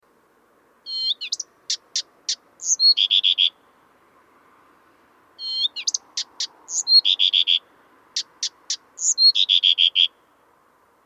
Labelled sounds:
Blyth's Reed Warbler (Acrocephalus dumetorum)
- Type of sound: song
- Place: Sjogerstad, Skövde, Västra Götaland County, Sweden
- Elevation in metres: 180
- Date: 2012-06-20 23:51